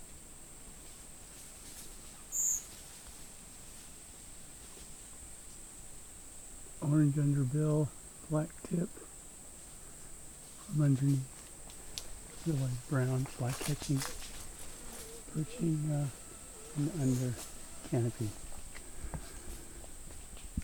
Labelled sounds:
Sumba Flycatcher (Ficedula harterti)
- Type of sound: call